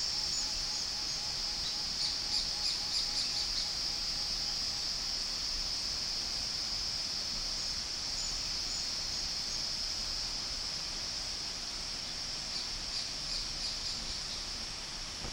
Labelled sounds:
Uniform Treehunter (Thripadectes ignobilis)
- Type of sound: song